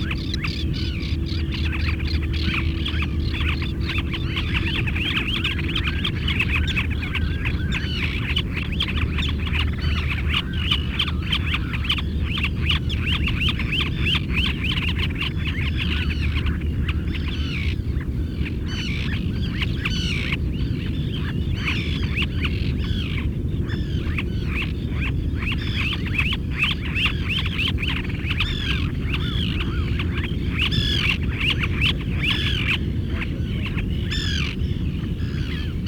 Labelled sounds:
Semipalmated Plover (Charadrius semipalmatus)
- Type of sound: call